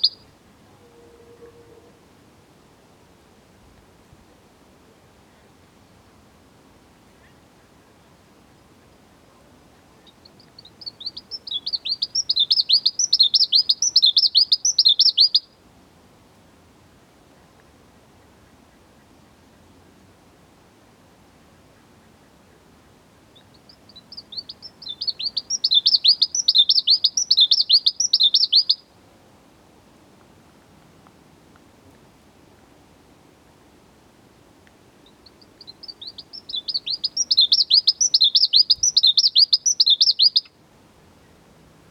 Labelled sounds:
Victorin's Warbler (Cryptillas victorini)
- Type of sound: song